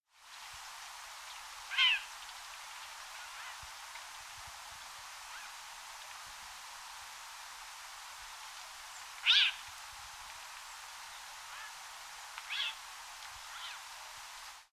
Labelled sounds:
Mourning Sierra Finch (Rhopospina fruticeti)
- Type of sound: call
- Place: Santa Eulalia Valley, Lima, Peru
- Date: 2008-08-10 06:30
- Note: ID certainty 100%. (Archiv. tape 539 side A track 124 seq. B)